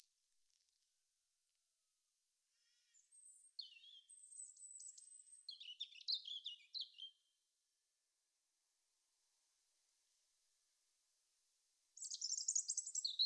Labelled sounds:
European Robin (Erithacus rubecula)
- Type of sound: song
- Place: Point exact Joncheres (near Montoir-de-Bretagne), Loire-Atlantique, Pays de la Loire, France
- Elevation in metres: 0
- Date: 2024-01-07 08:00